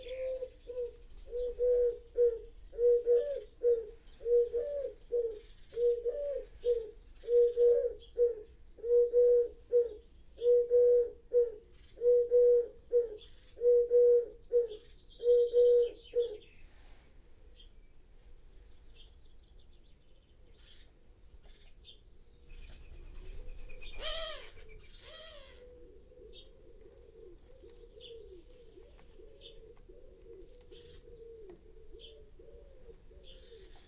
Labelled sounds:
Eurasian Collared Dove (Streptopelia decaocto)
- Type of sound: flight call, song
- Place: Ryedale District (near Helperthorpe), North Yorkshire, England, United Kingdom
- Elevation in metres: 80
- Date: 2015-06-06 05:01